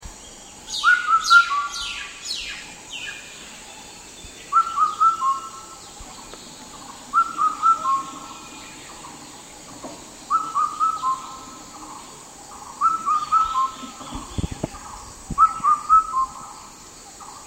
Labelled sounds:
Indian Cuckoo (Cuculus micropterus)
- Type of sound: song
- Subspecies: micropterus
- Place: Nameri Eco Camp Road, Potasali, Assam, India
- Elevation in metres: 90
- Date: 2013-04-11 08:30
- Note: no change